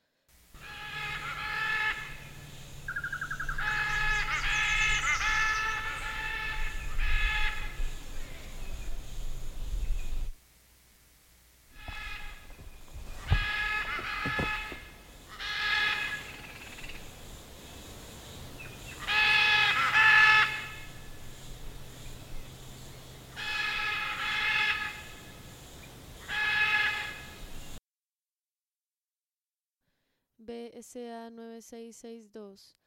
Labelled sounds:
Military Macaw (Ara militaris)
- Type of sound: song
- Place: Ecoparque Los Besotes, Valledupar, Cesar, Colombia
- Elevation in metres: 500
- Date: 2002-07-11